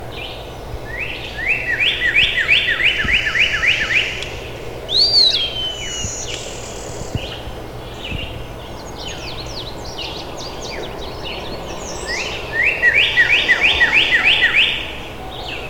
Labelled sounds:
Northern Cardinal (Cardinalis cardinalis)
- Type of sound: song
- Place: Michigan, Pinckney SRA, United States
- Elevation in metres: 285
- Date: 2007-06-07